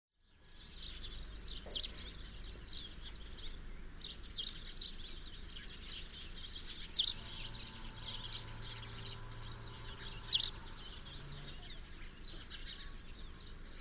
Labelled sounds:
White Wagtail (Motacilla alba)
- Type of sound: song
- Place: Oman, Mudayy
- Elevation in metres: 550
- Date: 2023-01-24 08:30